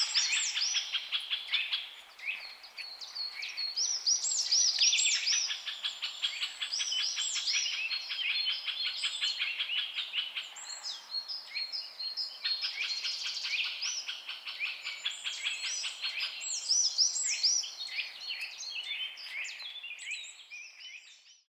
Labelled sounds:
Middle Spotted Woodpecker (Dendrocoptes medius)
- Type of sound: alarm call